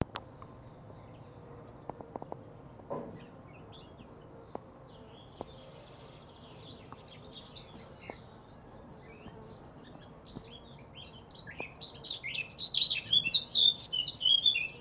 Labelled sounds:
Lesser Whitethroat (Curruca curruca)
- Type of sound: song
- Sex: male
- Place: Mykolaivs'kyi district, Lviv Oblast, Ukraine
- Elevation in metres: 260
- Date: 2020-04-26 12:30